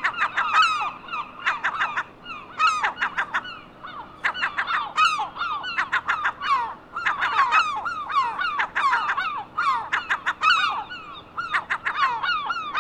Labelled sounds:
European Herring Gull (Larus argentatus)